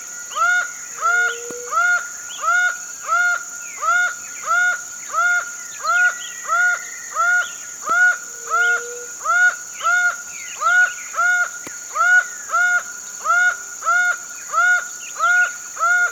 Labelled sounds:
Laughing Falcon (Herpetotheres cachinnans)
- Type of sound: song